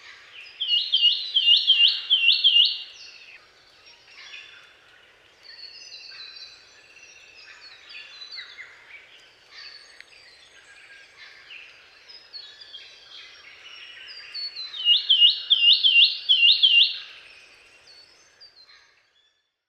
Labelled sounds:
Leaden Flycatcher (Myiagra rubecula)
- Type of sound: song